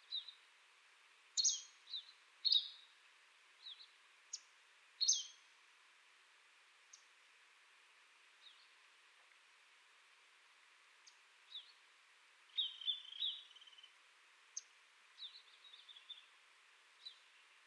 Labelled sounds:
Buff-breasted Flycatcher (Empidonax fulvifrons)